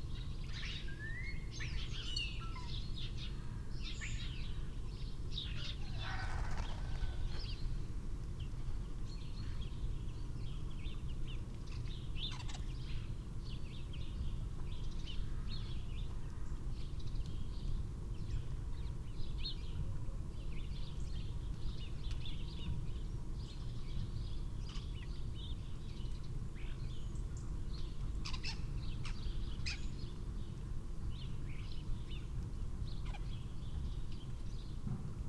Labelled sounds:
Common Starling (Sturnus vulgaris)